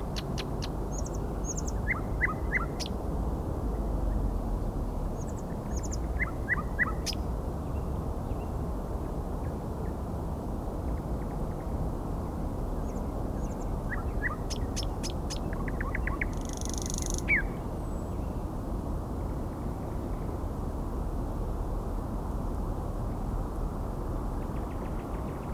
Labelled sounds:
Thrush Nightingale (Luscinia luscinia)
- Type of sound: song